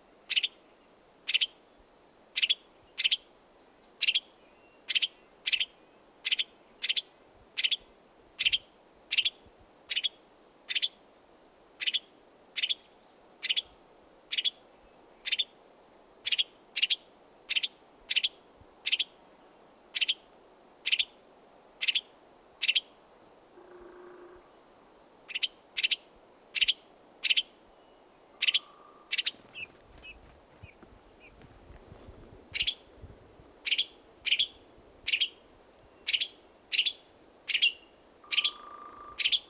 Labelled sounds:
Western Tanager (Piranga ludoviciana)
- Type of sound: call